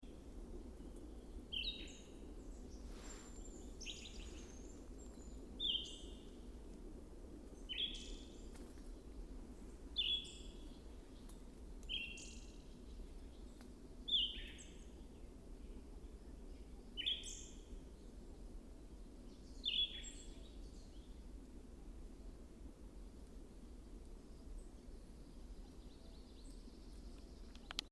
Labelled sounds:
Siberian Thrush (Geokichla sibirica)
- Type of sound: song
- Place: Kundur, Arkharinsky District, Amurskaya oblast', Russian Federation
- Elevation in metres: 280
- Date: 2018-05-19 10:30